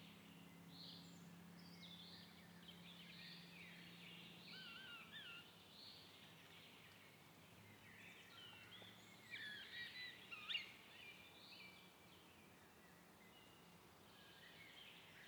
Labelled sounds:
Common Blackbird (Turdus merula)